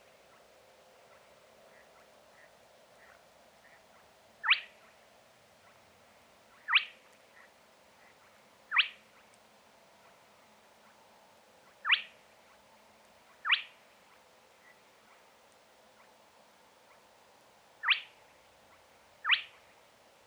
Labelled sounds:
Spotted Crake (Porzana porzana)
- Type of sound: song